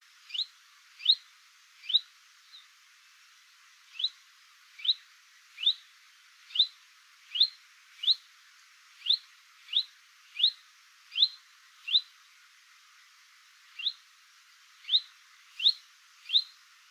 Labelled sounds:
Common Chiffchaff (Phylloscopus collybita)
- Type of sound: call
- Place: Westbroek, De Bilt, Utrecht, Netherlands
- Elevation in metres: 0
- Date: 2016-03-24 14:00